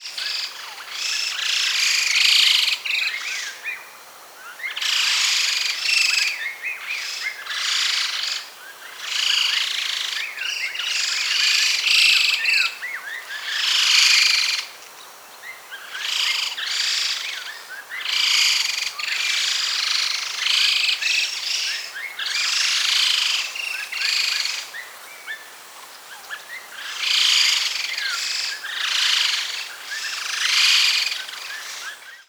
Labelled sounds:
White-cheeked Laughingthrush (Pterorhinus vassali)
- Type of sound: call
- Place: Ho Tuyen Lam, Da Lat, Vietnam
- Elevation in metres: 1400
- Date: 2024-01-04 16:30